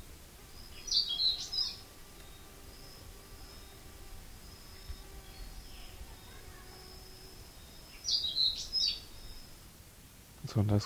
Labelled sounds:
Orange-billed Nightingale-Thrush (Catharus aurantiirostris)
- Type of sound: song